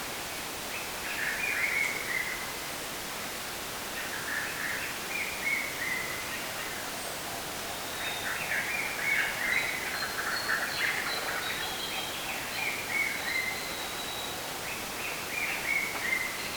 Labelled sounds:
Barred Long-tailed Cuckoo (Cercococcyx montanus)
- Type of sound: call
- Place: Suni camp, Chita Forest, southern Udzungwa Scarp, Tanzania
- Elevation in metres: 1502
- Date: 2019-07-12 18:23